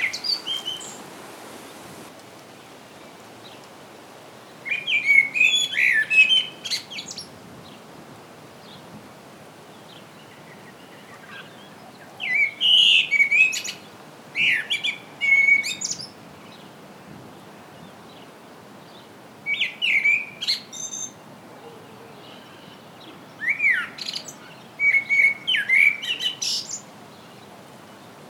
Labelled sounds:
Common Blackbird (Turdus merula)
- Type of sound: song